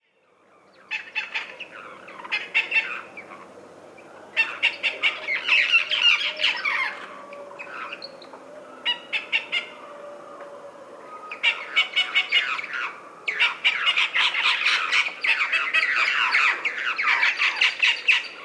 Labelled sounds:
White-fronted Amazon (Amazona albifrons)
- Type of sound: call, flight call, song
- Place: Xalapa Enríquez, Xalapa, Veracruz, Mexico
- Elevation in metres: 1400
- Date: 2015-09-20 17:30